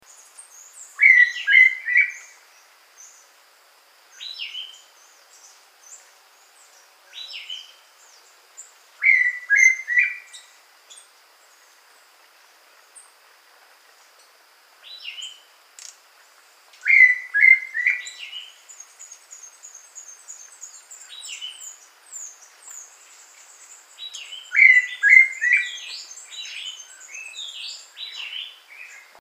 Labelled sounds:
Brown Tinamou (Crypturellus obsoletus)
- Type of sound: song
- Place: La Cumbre, Villa Rica, Pasco, Peru
- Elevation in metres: 2300
- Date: 2009-11-22 09:00
- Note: daytime song